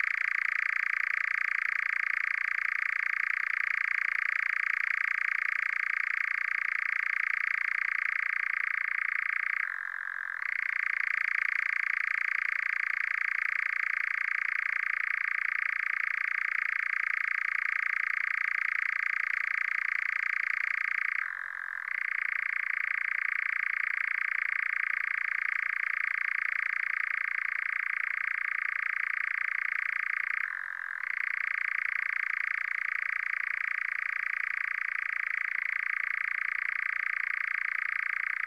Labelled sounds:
European Nightjar (Caprimulgus europaeus)
- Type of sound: song